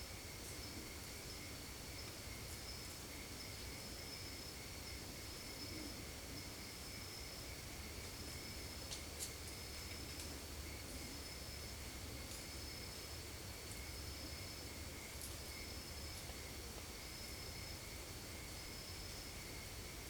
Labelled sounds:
Black-banded Owl (Strix huhula)